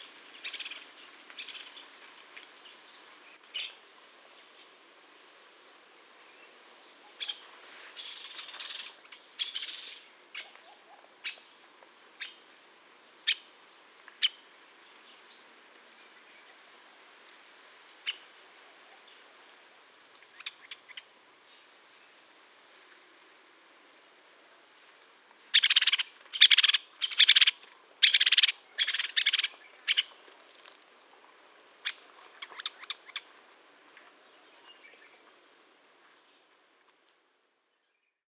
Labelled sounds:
Sind Woodpecker (Dendrocopos assimilis)
- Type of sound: call